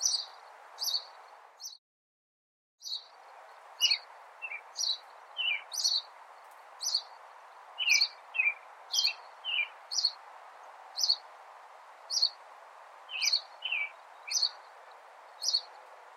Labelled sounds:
House Sparrow (Passer domesticus)
- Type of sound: song